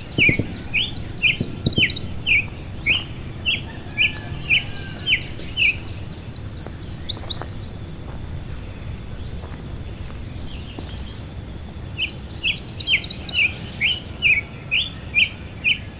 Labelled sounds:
Slate-throated Whitestart (Myioborus miniatus)
- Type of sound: song